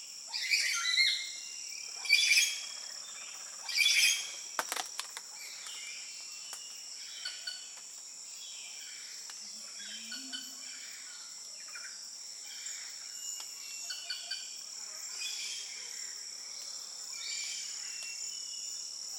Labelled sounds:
Black-capped Lory (Lorius lory)
- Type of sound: call